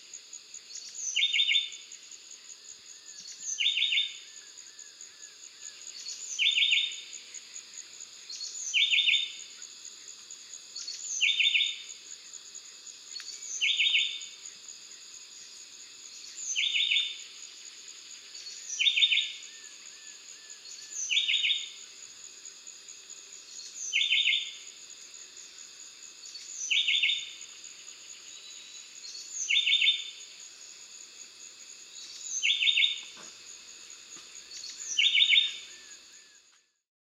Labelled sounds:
White-breasted Wood Wren (Henicorhina leucosticta)
- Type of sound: song